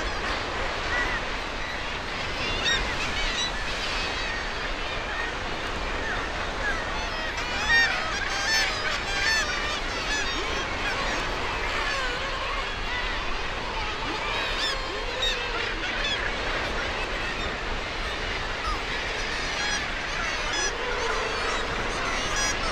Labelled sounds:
Black-legged Kittiwake (Rissa tridactyla)